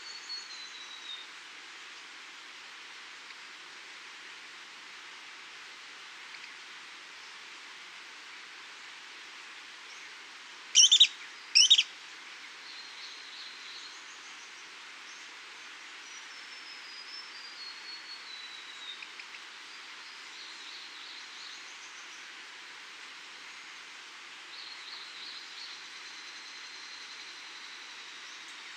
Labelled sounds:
Serra do Mar Tyrannulet (Phylloscartes difficilis)
- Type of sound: song